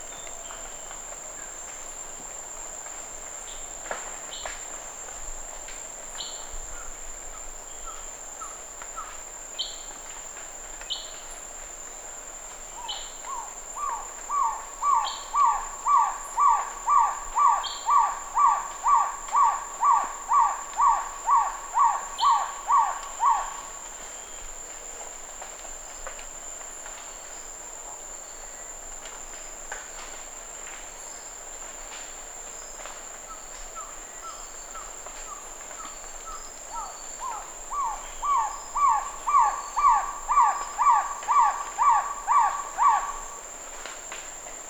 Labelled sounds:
Choco Trogon (Trogon comptus)
- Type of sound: song